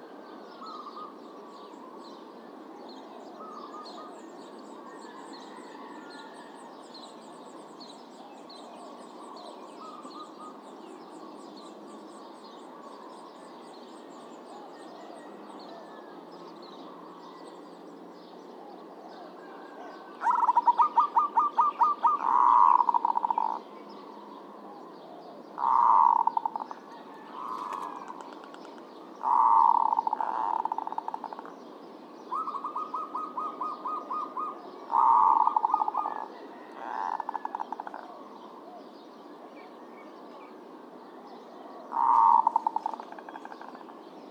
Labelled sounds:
Zebra Dove (Geopelia striata)